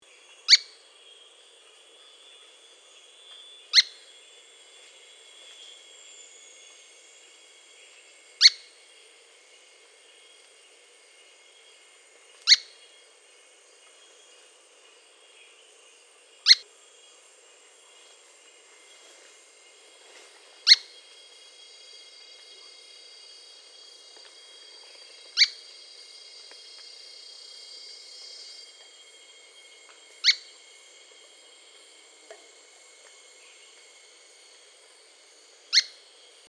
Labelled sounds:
Cinnamon-crested Spadebill (Platyrinchus saturatus)
- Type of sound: call
- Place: Cristalino Jungle Lodge, MT, Brazil
- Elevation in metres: 250
- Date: 2009-09-02 08:45